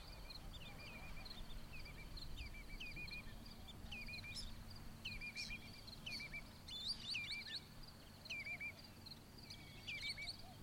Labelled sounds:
Green Sandpiper (Tringa ochropus)
- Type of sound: flight call